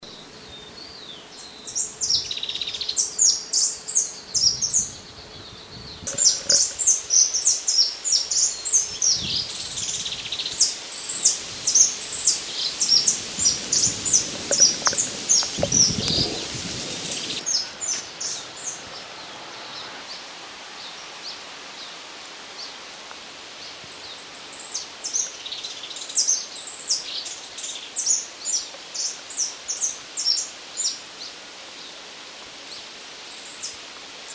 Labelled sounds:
Saffron Finch (Sicalis flaveola)
- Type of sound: call, song
- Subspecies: koenigi
- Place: Azul Pampa, Jujuy, Argentina
- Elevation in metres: 3100
- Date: 2009-03-10
- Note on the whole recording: Singing just after a massive thunder shower